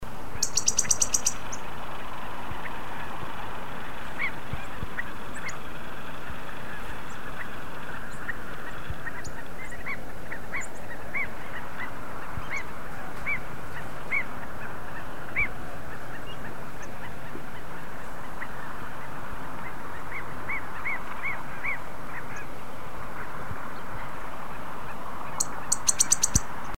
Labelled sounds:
Pyrrhuloxia (Cardinalis sinuatus)
- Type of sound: rattle
- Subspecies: peninsulae
- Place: El Centenario, near La Paz, Baja Sur, Mexico
- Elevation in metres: 10
- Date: 2007-03-18 14:45